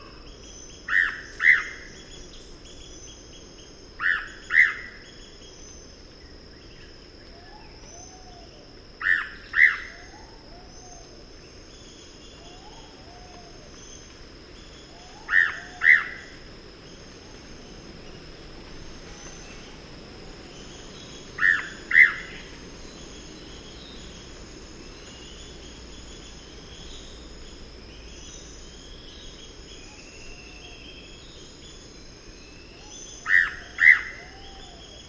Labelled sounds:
Banda Sea Pitta (Pitta vigorsii)
- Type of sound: song
- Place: Tanimbar, nr Kormomolin, Yamdena Island, Maluku, Indonesia
- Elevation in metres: 90
- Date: 2017-08-11 08:00